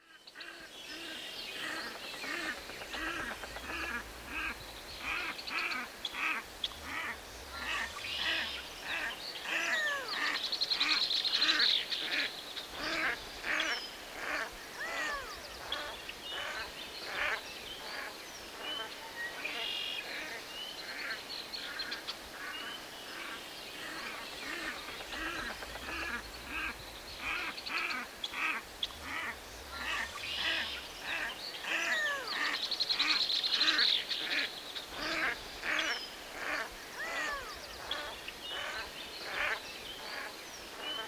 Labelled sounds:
Redhead (Aythya americana)
- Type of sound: call
- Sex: male
- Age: adult
- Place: Okanagan-Similkameen A (near Osoyoos), Okanagan-Similkameen, British Columbia, Canada
- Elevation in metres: 800
- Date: 1992-06-08 08:30